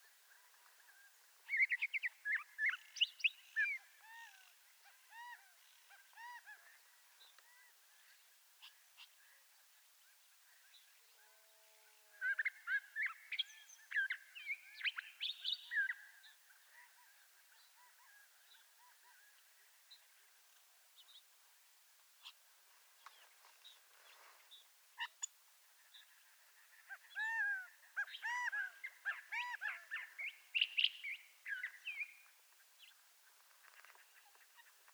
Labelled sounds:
Curve-billed Thrasher (Toxostoma curvirostre)